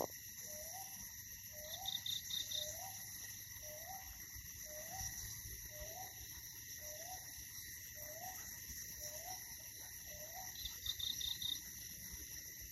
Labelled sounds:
Brown Hawk-Owl (Ninox scutulata)
- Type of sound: call
- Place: Bara Salbari, Cooch Behar, West Bengal, India
- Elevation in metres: 50
- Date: 2017-03-16 22:12